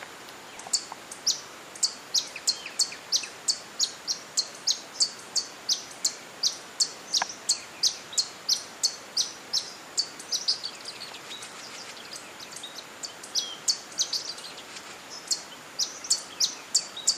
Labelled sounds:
White-vented Violetear (Colibri serrirostris)
- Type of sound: song
- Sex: female
- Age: adult
- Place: Santa Rita do Novo Destino, Goiás, Chácara Jayrson, Brazil
- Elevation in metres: 500
- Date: 2022-07-30 7:44